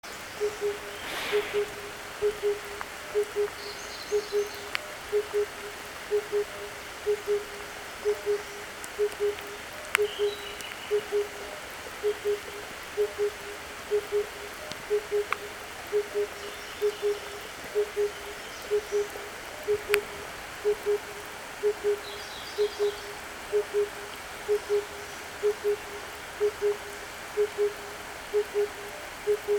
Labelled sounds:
Oriental Cuckoo (Cuculus optatus)
- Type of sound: song
- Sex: male
- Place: Gornyy Khutor, Chernigovskiy rayon, Primorskiy kray, Russian Federation
- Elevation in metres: 180
- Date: 2015-05-18 12:00